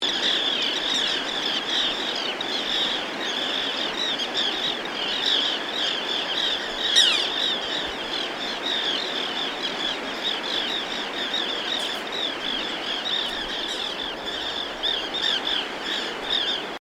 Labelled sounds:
Small Pratincole (Glareola lactea)
- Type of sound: song
- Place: Nameri National Park, Assam, India
- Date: 2009-02-08
- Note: Large group on riverine island in Bhorelli River